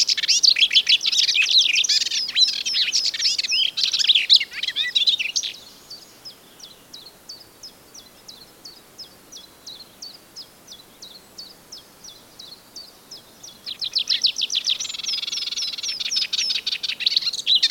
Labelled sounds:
Melodious Warbler (Hippolais polyglotta)
- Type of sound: song